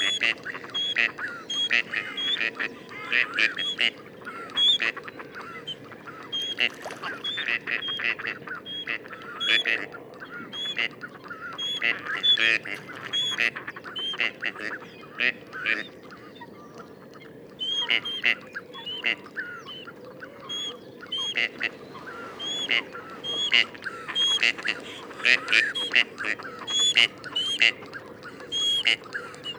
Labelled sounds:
Gadwall (Mareca strepera)